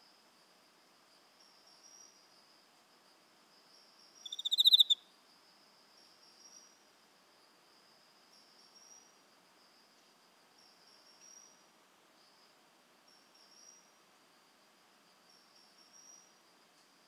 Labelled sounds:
Teleogryllus emma
- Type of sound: calling song